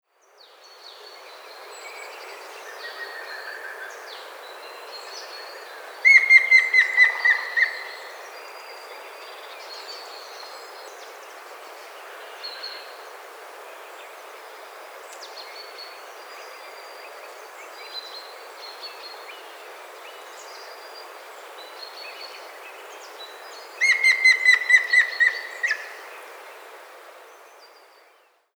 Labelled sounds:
Grey-headed Woodpecker (Picus canus)
- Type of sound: song
- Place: Naturpark Stromberg-Heuchelberg, Baden-Württemberg, Germany
- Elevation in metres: 320
- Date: 2015-03-06
- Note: Interval between strophes shortened (100 sec). Afternoon in deciduous forest